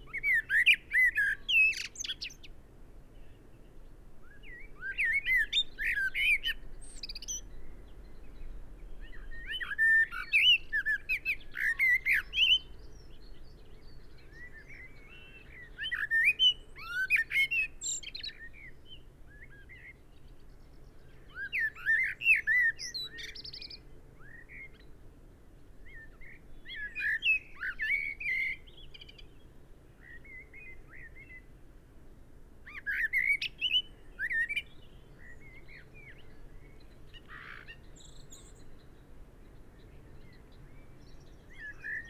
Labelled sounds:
Common Blackbird (Turdus merula)
- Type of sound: song